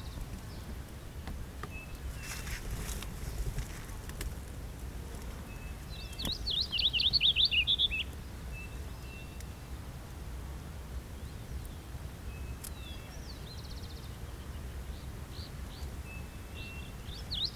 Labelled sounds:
Southern Yellowthroat (Geothlypis velata)
- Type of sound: song